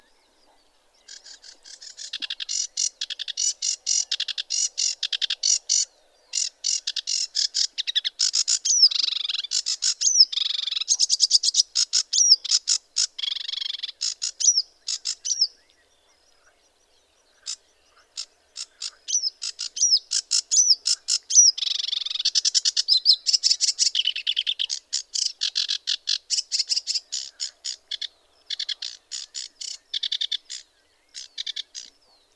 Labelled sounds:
Sedge Warbler (Acrocephalus schoenobaenus)
- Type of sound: song
- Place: Le Plessis-Lastelle, Manche, Normandie, France
- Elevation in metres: 0
- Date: 2018-04-26 21:11